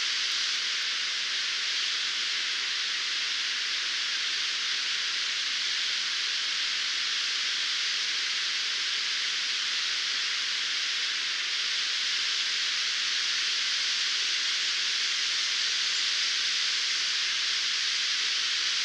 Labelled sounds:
Brambling (Fringilla montifringilla)
- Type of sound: call